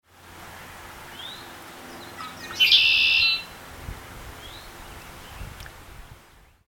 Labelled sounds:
Red-winged Blackbird (Agelaius phoeniceus)
- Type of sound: song
- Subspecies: phoeniceus
- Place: Jekyll Island North, United States
- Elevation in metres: 0
- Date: 2010-05-29 16:15